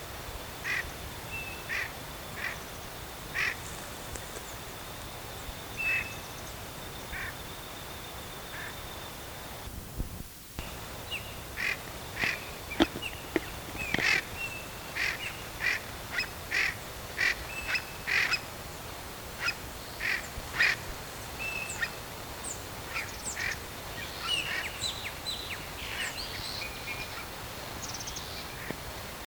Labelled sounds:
Brazilian Merganser (Mergus octosetaceus)
- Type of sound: call